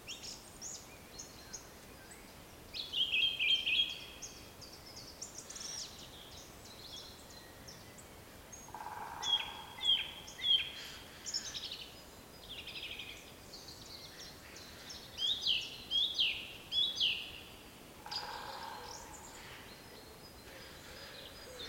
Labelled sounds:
Song Thrush (Turdus philomelos)
- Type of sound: song